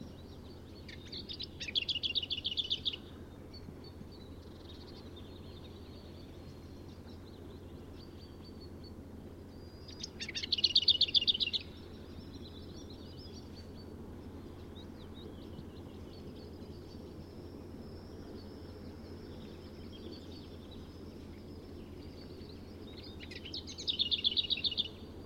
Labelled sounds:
Lesser Whitethroat (Curruca curruca)
- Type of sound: song
- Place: Landsort, Sweden
- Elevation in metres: 10
- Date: 2012-05-06
- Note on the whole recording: Migrating bird on offshore island